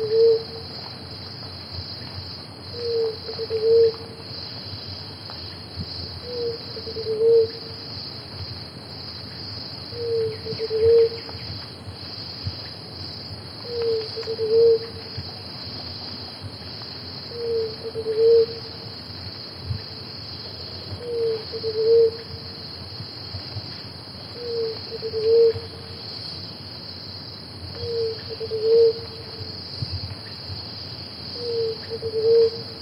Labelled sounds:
Yungas Dove (Leptotila megalura)
- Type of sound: song